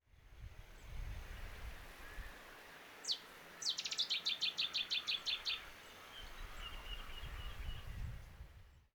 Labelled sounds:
Cetti's Warbler (Cettia cetti)
- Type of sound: song
- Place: Marjal dels Moros (Sagunt), Valencia, Comunidad Valenciana, Spain
- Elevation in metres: 0
- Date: 2020-06-05 10:54
- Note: Entorno de Phragmites denso y lámina de agua, junto a un camino. Sin editar